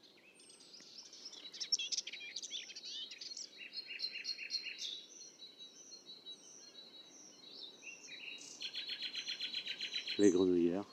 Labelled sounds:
Common Nightingale (Luscinia megarhynchos)
- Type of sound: song